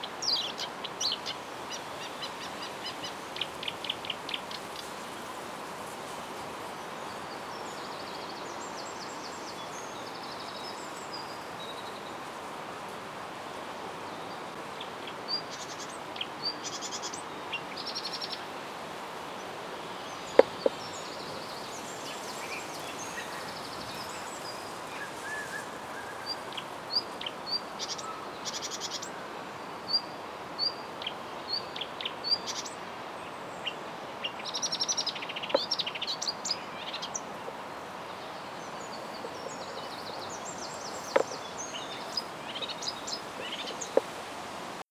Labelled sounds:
Marsh Warbler (Acrocephalus palustris)
- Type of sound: song